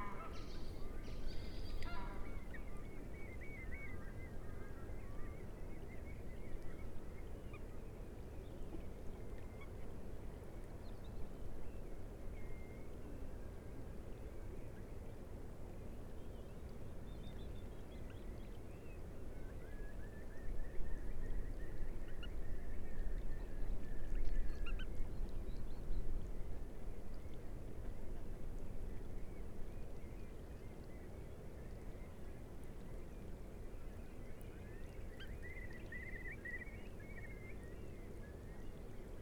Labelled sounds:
Common Redshank (Tringa totanus)